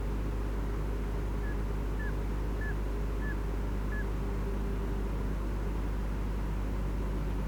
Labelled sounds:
Common Scoter (Melanitta nigra)
- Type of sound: nocturnal flight call
- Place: Nävekvarn, Nyköping Municipality, Södermanlands län, Sweden
- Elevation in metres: 40
- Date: 2021-05-09 02:36